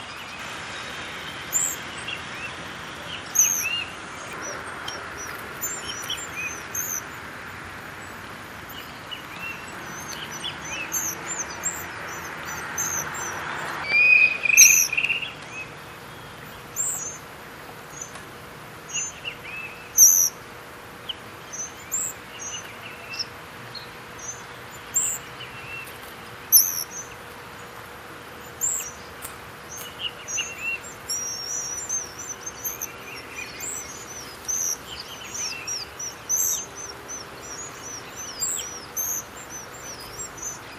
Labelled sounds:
Variegated Flycatcher (Empidonomus varius)